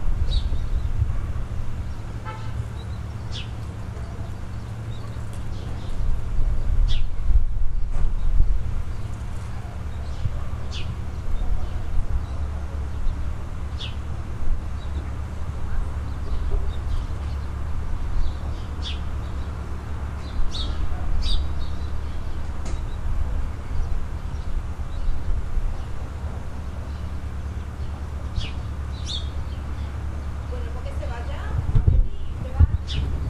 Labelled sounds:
House Sparrow (Passer domesticus)
- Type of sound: call